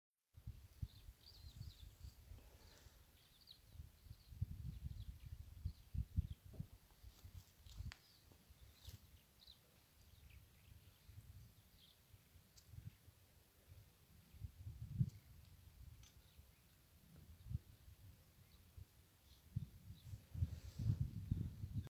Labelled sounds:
Eurasian Skylark (Alauda arvensis)
- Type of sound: flight call
- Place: Mogadouro, Mogadouro, Bragança, Portugal
- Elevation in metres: 30
- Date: 2019-02-03 10:00